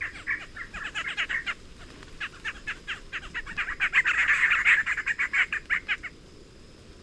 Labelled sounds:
Moheli Bulbul (Hypsipetes moheliensis)
- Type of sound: call
- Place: Miringoni, Fomboni, Mwali, Comoros
- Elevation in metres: 220
- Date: 2017-10-13 10:00